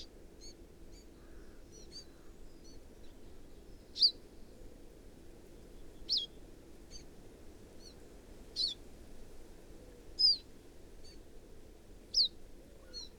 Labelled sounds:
Common Chiffchaff (Phylloscopus collybita)
- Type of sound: call